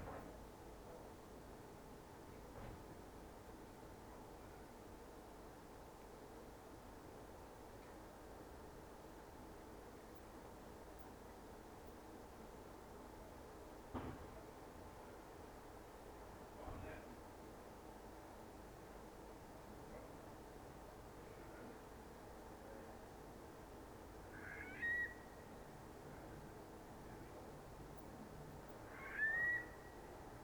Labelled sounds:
Eurasian Curlew (Numenius arquata)
- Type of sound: nocturnal flight call